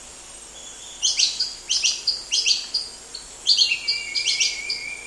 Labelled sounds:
Scaly-breasted Honeyeater (Lichmera squamata)
- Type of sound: call
- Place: Yamdena, West Maluku Tenggara, Maluku, Indonesia
- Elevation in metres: 90
- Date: 2014-10-21 08:00